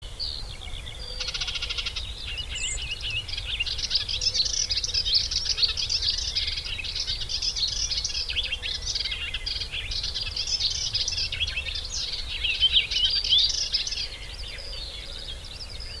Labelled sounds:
Melodious Warbler (Hippolais polyglotta)
- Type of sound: song
- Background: Alauda arvensis (Alouette des champs)
- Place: Dry, Loiret, Centre, France
- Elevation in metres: 100
- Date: 2012-06-10 20:30
- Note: The song situ mainly on the left of the record